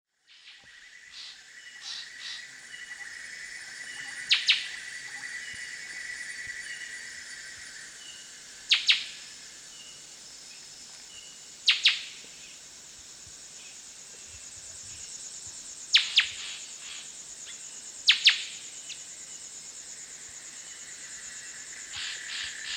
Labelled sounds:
Maroon-breasted Philentoma (Philentoma velata)
- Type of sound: song
- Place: Danum Valley, Sabah, Borneo, Malaysia
- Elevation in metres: 240